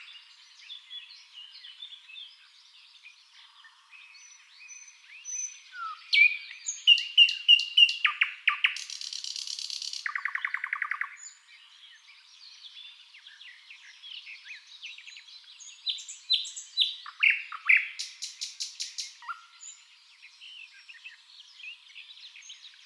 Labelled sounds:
Thrush Nightingale (Luscinia luscinia)
- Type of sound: song